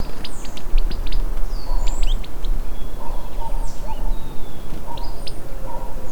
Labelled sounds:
White-throated Tyrannulet (Mecocerculus leucophrys)
- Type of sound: call, flight call
- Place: Reserva Natural La Cabaña, Tunja, Boyacá, Colombia
- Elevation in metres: 2900
- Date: 2019-04-20 7:16